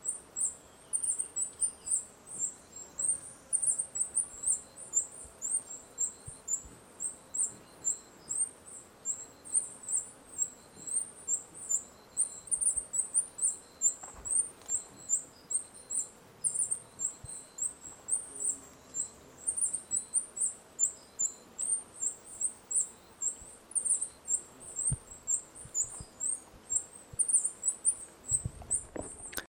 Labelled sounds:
Grey-chinned Hermit (Phaethornis griseogularis)
- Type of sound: song